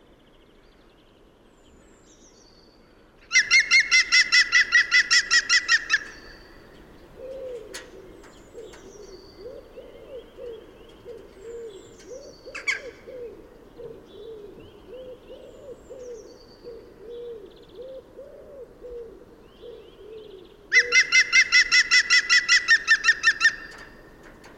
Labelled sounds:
European Green Woodpecker (Picus viridis)
- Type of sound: song